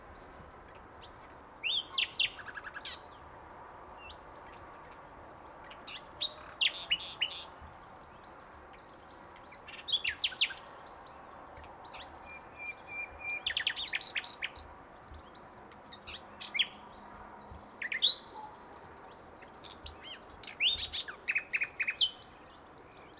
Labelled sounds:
Common Nightingale (Luscinia megarhynchos)
- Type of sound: song
- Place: Ribeira do Almargem, Tavira, Faro, Portugal
- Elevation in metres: 0
- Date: 2020-04-03 08:00